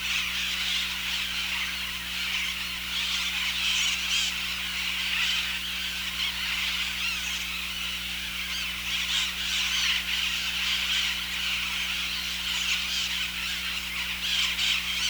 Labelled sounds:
Blue-crowned Parakeet (Thectocercus acuticaudatus)
- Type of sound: flight call